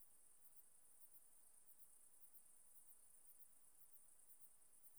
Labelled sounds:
Platycleis intermedia
- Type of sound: calling song
- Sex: male
- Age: adult
- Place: Andalusia, Granada, Mairena, Apartamentos El Cabo, Spain
- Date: 2022-07-07 22:20